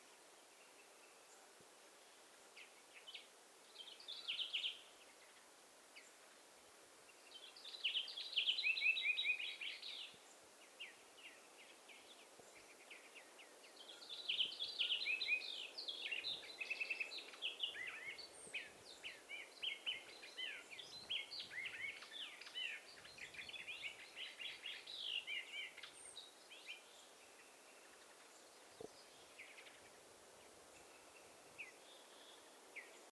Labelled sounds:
Cassin's Finch (Haemorhous cassinii)
- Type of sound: song